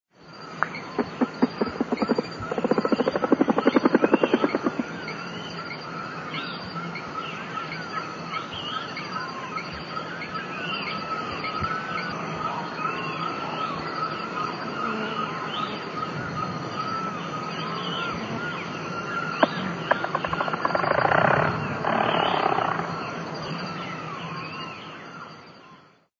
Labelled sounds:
Blue-throated Piping Guan (Pipile cumanensis)
- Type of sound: song
- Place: Pousada Pixaim, Transpantaneira, Brazil
- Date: 1995-10-16